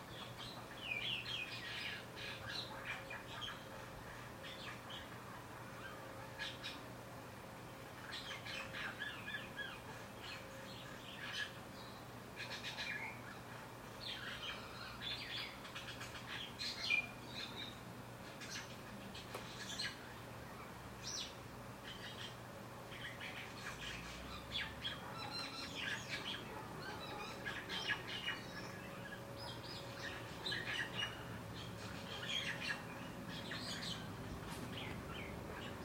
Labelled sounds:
Common Myna (Acridotheres tristis)